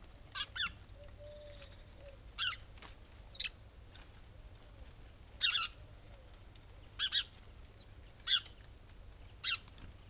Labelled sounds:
House Sparrow (Passer domesticus)
- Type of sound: call